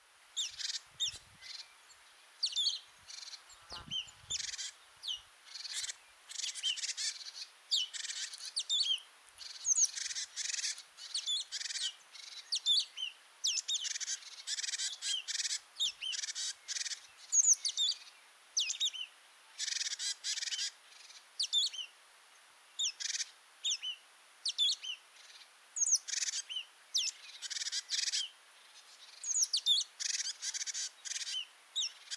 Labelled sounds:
Coal Tit (Periparus ater)
- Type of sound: call
- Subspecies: atlas
- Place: Al Haouz, Marrakech-Tensift-Al Haouz, Morocco
- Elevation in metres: 1900
- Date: 2017-05-12 13:45